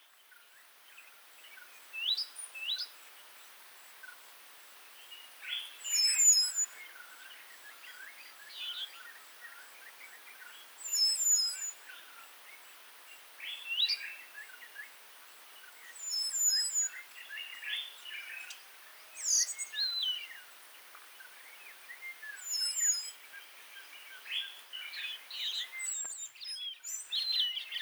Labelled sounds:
Northern Black Flycatcher (Melaenornis edolioides)
- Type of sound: song
- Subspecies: edolioides
- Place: Kafountine, Bignona, Casamance, Senegal
- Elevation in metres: 5
- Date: 2019-05-18 07:00